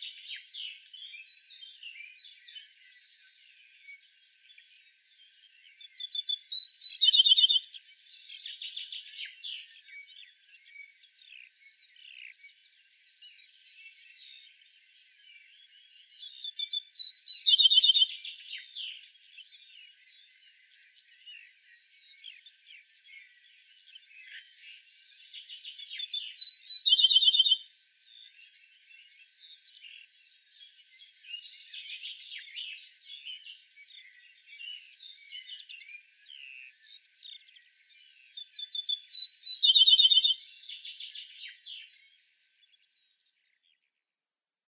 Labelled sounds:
Ortolan Bunting (Emberiza hortulana)
- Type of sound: song